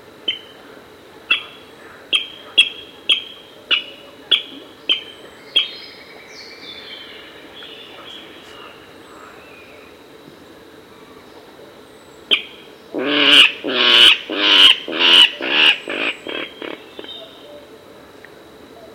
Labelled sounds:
Water Rail (Rallus aquaticus)
- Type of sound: call